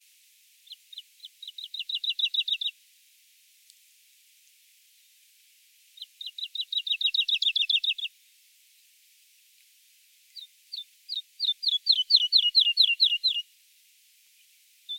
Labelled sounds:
Woodlark (Lullula arborea)
- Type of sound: song
- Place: Bentveld, Zandvoort, Noord-Holland, Netherlands
- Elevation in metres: 0
- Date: 2017-03-28 10:00